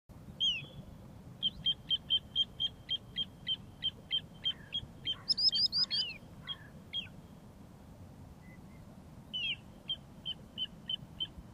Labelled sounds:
Little Ringed Plover (Charadrius dubius)
- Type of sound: call
- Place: Oder-Spree (near Spreenhagen), Brandenburg, Germany
- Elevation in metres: 40
- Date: 2016-07-31 06:50